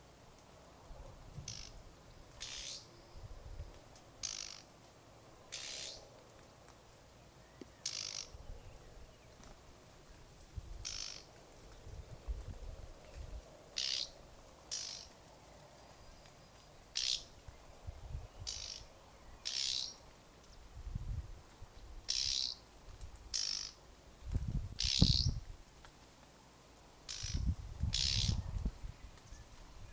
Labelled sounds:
Blyth's Reed Warbler (Acrocephalus dumetorum)
- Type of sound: alarm call